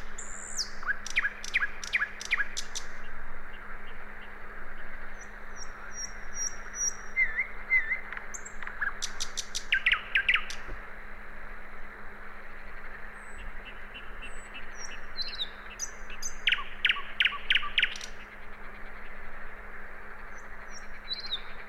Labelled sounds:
Thrush Nightingale (Luscinia luscinia)
- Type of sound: song